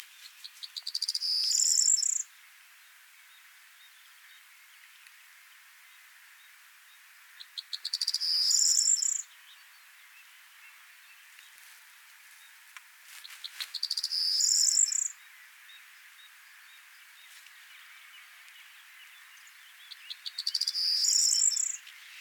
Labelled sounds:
Corn Bunting (Emberiza calandra)
- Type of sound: song
- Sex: male
- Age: adult
- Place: Irdning (near Niederstuttern), Liezen, Steiermark, Austria
- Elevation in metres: 650
- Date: 2022-05-28 09:30